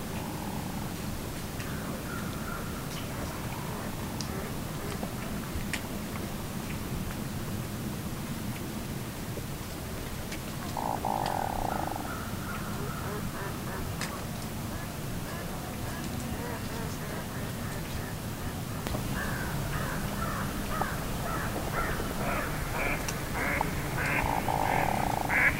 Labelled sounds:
Hooded Merganser (Lophodytes cucullatus)
- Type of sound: song